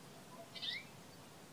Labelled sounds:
Icterine Warbler (Hippolais icterina)
- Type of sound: call, contact call?
- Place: Ostholstein (near Ahrensbök), Schleswig-Holstein, Germany
- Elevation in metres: 40
- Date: 2018-08-22 08:30